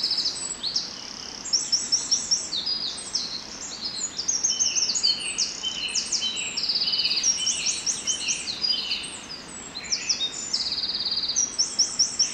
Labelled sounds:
Eurasian Wren (Troglodytes troglodytes)
- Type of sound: song